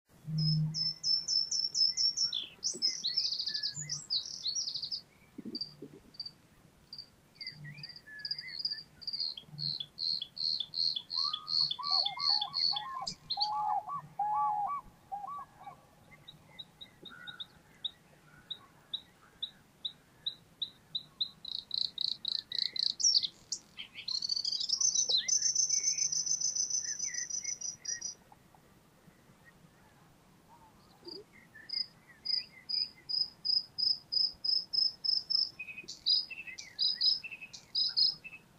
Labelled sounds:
Bluethroat (Luscinia svecica)
- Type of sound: song
- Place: Oder-Spree (near Storkow (Mark)), Brandenburg, Germany
- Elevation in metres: 30
- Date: 2016-04-02 05:31